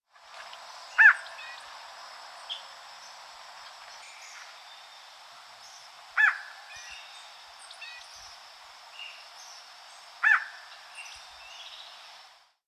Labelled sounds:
Lined Antshrike (Thamnophilus tenuepunctatus)
- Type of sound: call
- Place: Abra Patricia road, San Martín, Peru
- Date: 2008-01-04 11:30
- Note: ID certainty 100%. (Archiv. tape 526 side A track 32 seq. A)